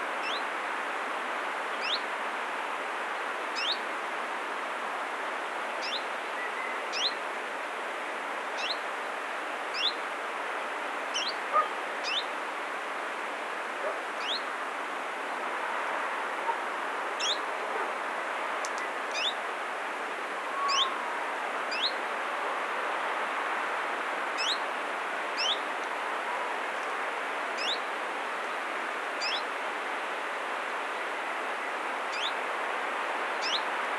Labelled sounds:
Common Chiffchaff (Phylloscopus collybita)
- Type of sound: call